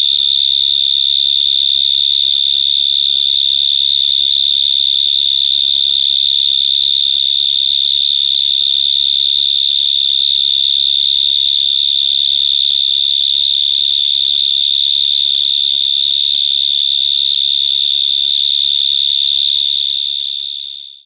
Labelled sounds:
Vineyard Mole-cricket (Gryllotalpa vineae)
- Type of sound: calling song